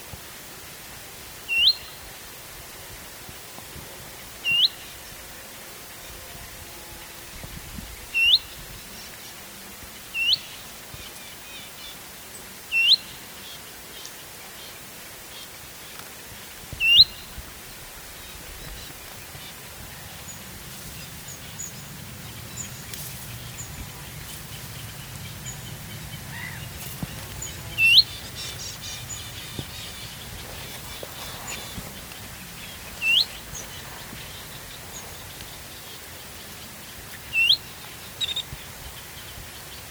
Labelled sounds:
Willow Warbler (Phylloscopus trochilus)
- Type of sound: call